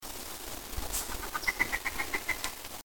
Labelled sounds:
Elegant Trogon (Trogon elegans)
- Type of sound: call
- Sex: female
- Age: adult
- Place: La Estanzuela, Monterrey, Nuevo León, Mexico
- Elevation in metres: 750
- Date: 2024-01-06 07:55